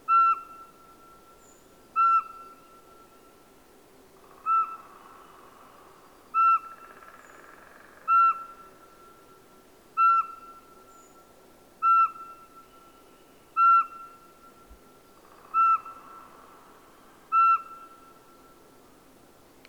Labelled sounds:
Eurasian Pygmy Owl (Glaucidium passerinum)
- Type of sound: song